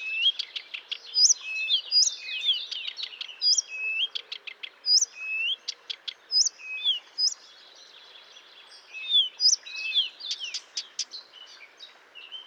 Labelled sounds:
Blyth's Reed Warbler (Acrocephalus dumetorum)
- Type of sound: song